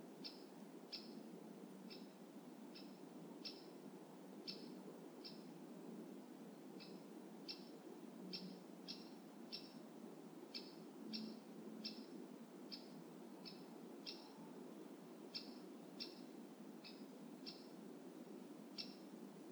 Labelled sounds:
Great Spotted Woodpecker (Dendrocopos major)
- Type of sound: alarm call